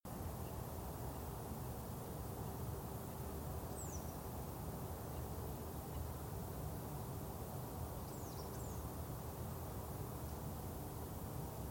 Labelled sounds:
European Crested Tit (Lophophanes cristatus)
- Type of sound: alarm call
- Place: Arnhem, Arnhem, Gelderland, Netherlands
- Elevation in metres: 10
- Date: 2015-10-27 06:32
- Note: "RED-THROATED PIPIT"-like alarm call, probably used for a flying raptor